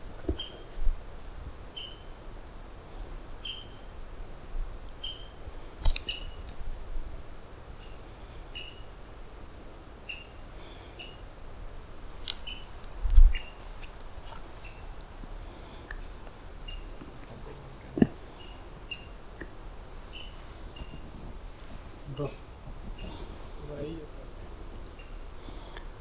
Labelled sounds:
American Three-toed Woodpecker (Picoides dorsalis)
- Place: Wells Gray Country (near Clearwater), Thompson-Nicola, British Columbia, Canada
- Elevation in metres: 460
- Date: 2023-07-26 12:00